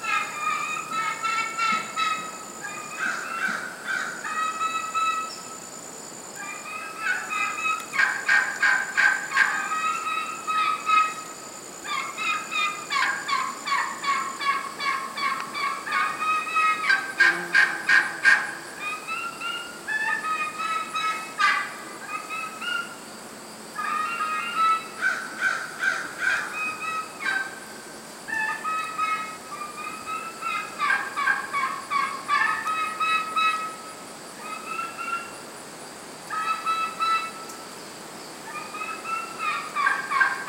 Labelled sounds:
Wild Turkey (Meleagris gallopavo)
- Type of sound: alarm call